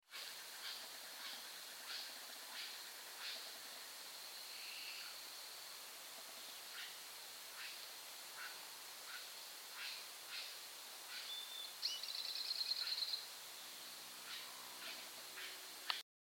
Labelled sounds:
Southern Beardless Tyrannulet (Camptostoma obsoletum)
- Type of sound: song
- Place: Belo Oriente, Minas Gerais, Brazil
- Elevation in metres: 260
- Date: 2014-03-29 11:00